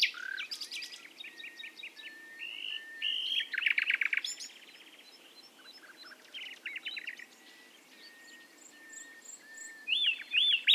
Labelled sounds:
Common Nightingale (Luscinia megarhynchos)
- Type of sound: song